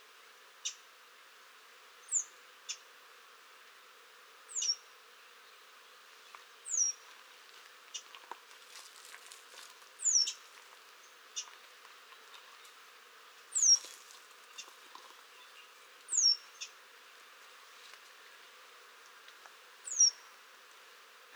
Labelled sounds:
Fan-tailed Warbler (Basileuterus lachrymosus)
- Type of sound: call